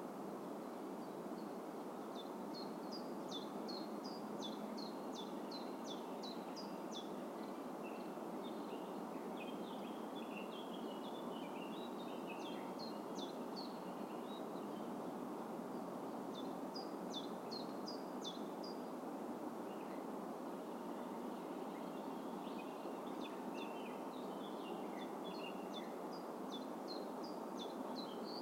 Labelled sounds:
Eurasian Blackcap (Sylvia atricapilla)
- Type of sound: song